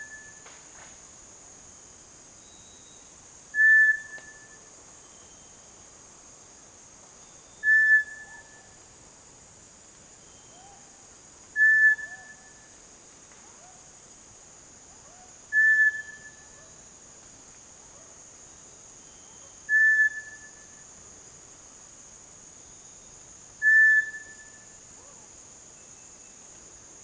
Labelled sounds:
Cinereous Tinamou (Crypturellus cinereus)
- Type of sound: song